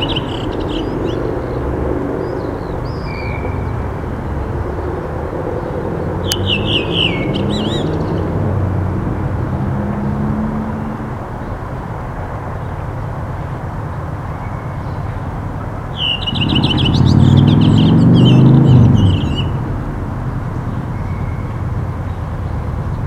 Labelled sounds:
Redwing (Turdus iliacus)
- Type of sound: song